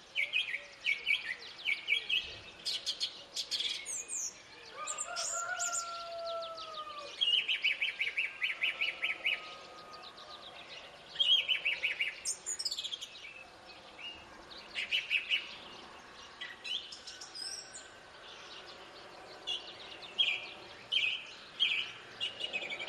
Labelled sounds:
Song Thrush (Turdus philomelos)
- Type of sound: song